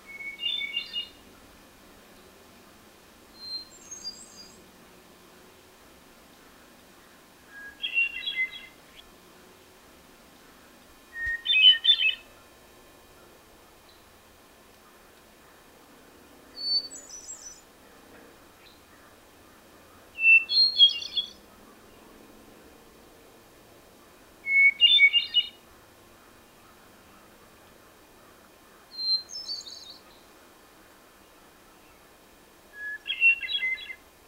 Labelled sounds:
Hermit Thrush (Catharus guttatus)
- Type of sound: song